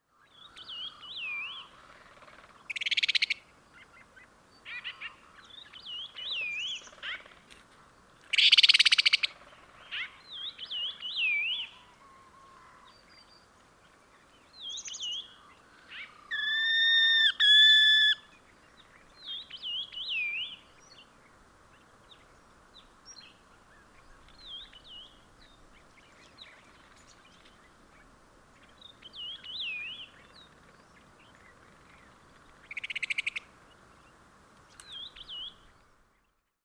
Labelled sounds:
Black-faced Laughingthrush (Trochalopteron affine)
- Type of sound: call, song
- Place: Rasuwa (near Chandanbari), Bagmati, Central Region, Nepal
- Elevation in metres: 2100
- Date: 2013-03-15 08:00